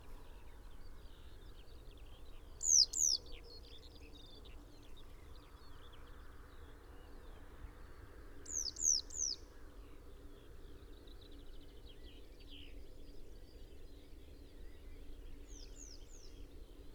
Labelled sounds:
Western Yellow Wagtail (Motacilla flava)
- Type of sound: call, flight call
- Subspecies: flavissima
- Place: Ryedale District, (near West Lutton), North Yorkshire, England, United Kingdom
- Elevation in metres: 90
- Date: 2021-06-02 06:41